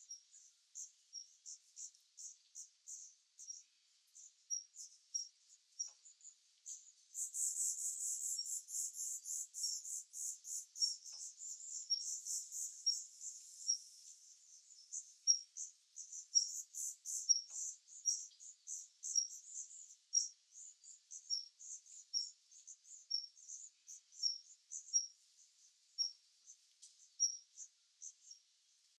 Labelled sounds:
Daurian Redstart (Phoenicurus auroreus)